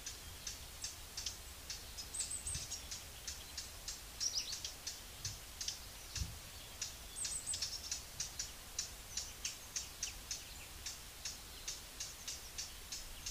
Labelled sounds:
Eurasian Blackcap (Sylvia atricapilla)
- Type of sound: call